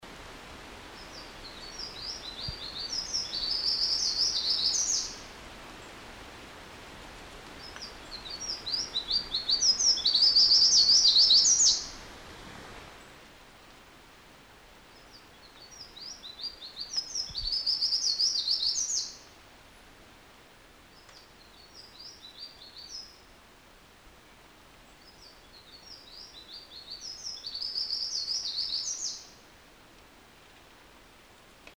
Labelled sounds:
Golden-fronted Whitestart (Myioborus ornatus)
- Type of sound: song
- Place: Hacienda Las Cruces, area La Ceja-Toche, Mpio Ibague, Tolima, Colombia
- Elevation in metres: 2800
- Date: 1998-06-16 08:20